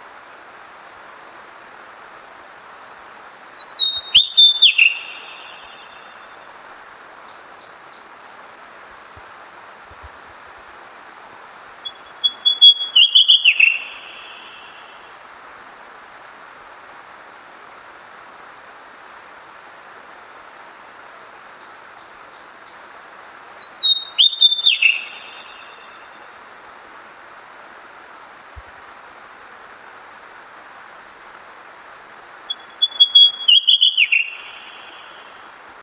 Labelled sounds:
Grey-bellied Tesia (Tesia cyaniventer)
- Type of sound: song